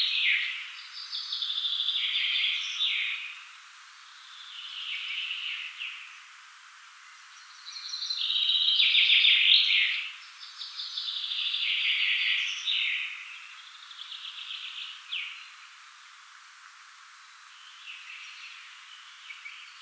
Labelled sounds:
Common Chaffinch (Fringilla coelebs)
- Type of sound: song